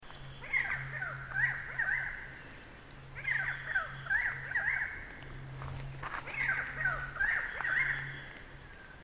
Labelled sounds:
Pied Currawong (Strepera graculina)
- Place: You Yangs Regional Park, Geelong, Victoria, Australia
- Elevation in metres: 80
- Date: 2020-11-25 11:15
- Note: A bird heard calling some distance away in bushland